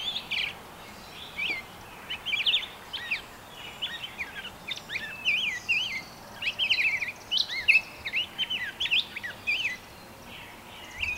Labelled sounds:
Rose-breasted Grosbeak (Pheucticus ludovicianus)